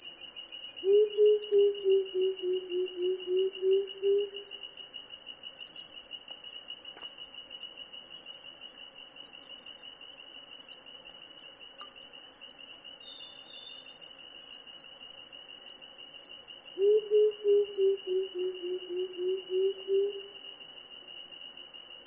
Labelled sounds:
Black-throated Coucal (Centropus leucogaster)
- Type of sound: song
- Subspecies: leucogaster
- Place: Parc National d'Azagny, Ivory Coast
- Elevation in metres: 10
- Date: 2016-07-05 09:30
- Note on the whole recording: Just next to the track, in dense bushes (species often heard in this area but tricky to see)